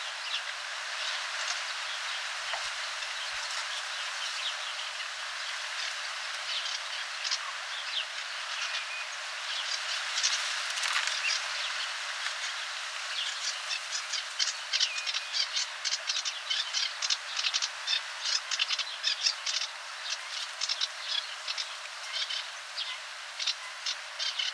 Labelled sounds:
Moustached Warbler (Acrocephalus melanopogon)
- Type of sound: song
- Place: Parc Natural El Fondo d'Elx-Crevillent, Spain
- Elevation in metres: 10
- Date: 2022-04-22 06:30
- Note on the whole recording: Zoom F6 Telinga stereo mk2